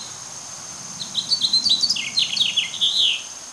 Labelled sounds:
House Finch (Haemorhous mexicanus)
- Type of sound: song
- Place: Lebanon State Forest, Burlington County, New Jersey, United States
- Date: 1997-06-10